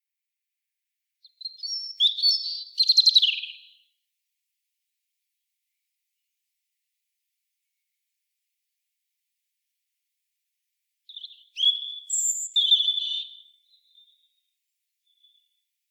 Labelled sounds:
European Robin (Erithacus rubecula)
- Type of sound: song
- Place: Essen-Werden, Ruhrgebiet, Nordrhein-Westfalen, Germany
- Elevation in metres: 70
- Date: 2017-03-26 05:20